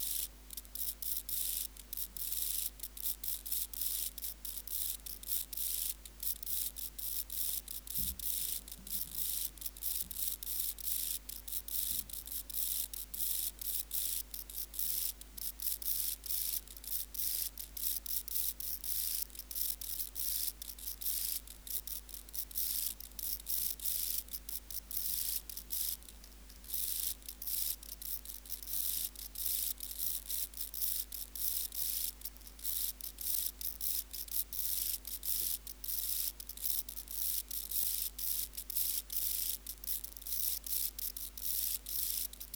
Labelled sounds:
Chorthippus karelini
- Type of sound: courtship song